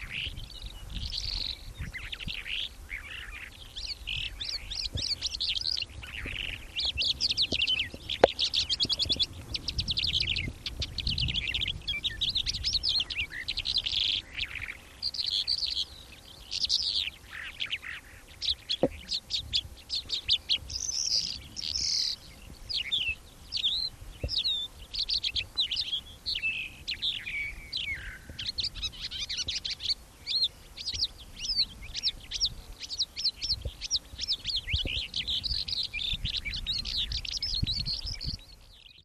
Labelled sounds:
Calandra Lark (Melanocorypha calandra)
- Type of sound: song